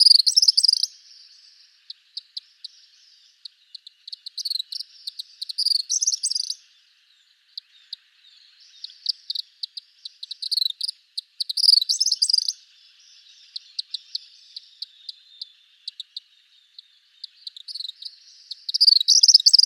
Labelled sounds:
Tropical Kingbird (Tyrannus melancholicus)
- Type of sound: dawn song